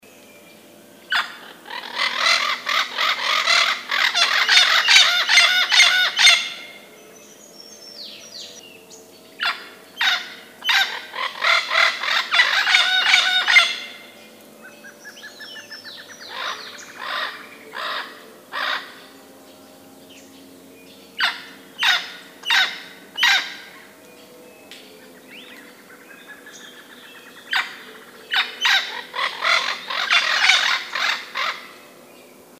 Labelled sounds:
Orange-winged Amazon (Amazona amazonica)
- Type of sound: call, song
- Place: Rio Preto, Unaí, Minas Gerais, Brazil
- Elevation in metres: 650
- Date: 2011-07-21 07:00